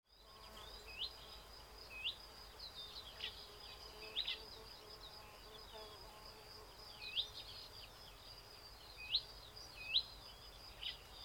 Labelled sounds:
Marsh Warbler (Acrocephalus palustris)
- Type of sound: song
- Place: Gmina Szreńsk, mławski, mazowieckie, Poland
- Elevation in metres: 110
- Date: 2019-06-01 09:00